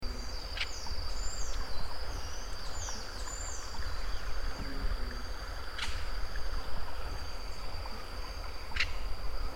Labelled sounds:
Ringed Kingfisher (Megaceryle torquata)
- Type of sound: song
- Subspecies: torquata
- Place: Forestal Belga (Cruce Caballero), San Pedro, Misiones, Argentina
- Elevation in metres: 420
- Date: 2019-10-15 08:00
- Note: BLL526-08 "AVES ARGENTINAS/AOP Inventario Fauna"